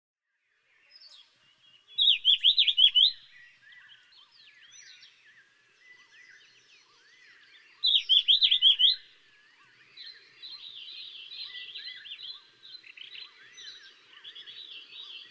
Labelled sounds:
Tawny-breasted Wren-Babbler (Spelaeornis longicaudatus)
- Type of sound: song
- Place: Shilong - Cherrapunjee rd, Meghalaya, India
- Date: 2018-03-28 06:15